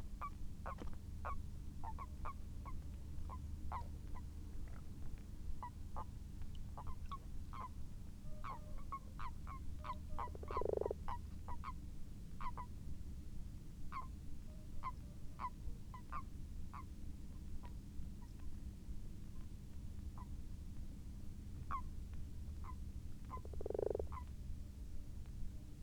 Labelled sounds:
Common Toad (Bufo bufo)
- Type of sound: advertisement call